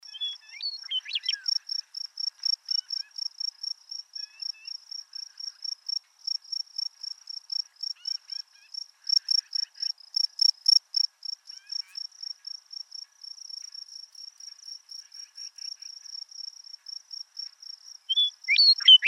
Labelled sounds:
Western Meadowlark (Sturnella neglecta)
- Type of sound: song
- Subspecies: neglecta
- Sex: male
- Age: adult
- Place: Clover Valley, Elko County, Nevada, United States
- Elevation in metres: 1700
- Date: 2018-06-12 10:20
- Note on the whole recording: singing from a half-meter high shrub